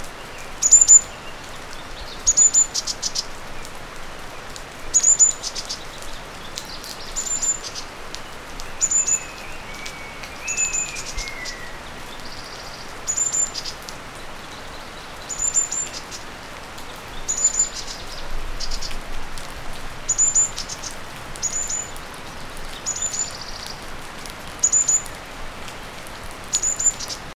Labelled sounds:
Green-backed Tit (Parus monticolus)
- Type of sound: song